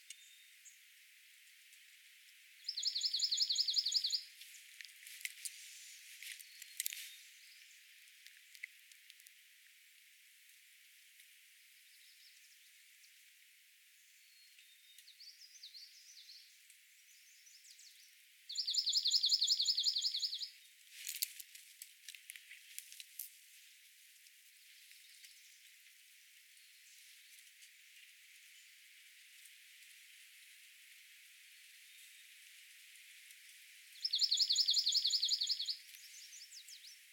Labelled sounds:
Swamp Sparrow (Melospiza georgiana)
- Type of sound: song